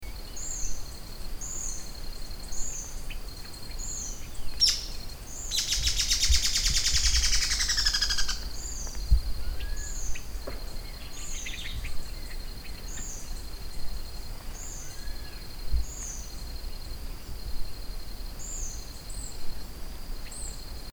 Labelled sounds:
Buff-browed Foliage-gleaner (Syndactyla rufosuperciliata)
- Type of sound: song
- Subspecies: oleaginea
- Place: Abajo de Aguada del Tigre, PN Calilegua, Jujuy, Argentina
- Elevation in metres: 1000
- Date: 2003-01-26 17:30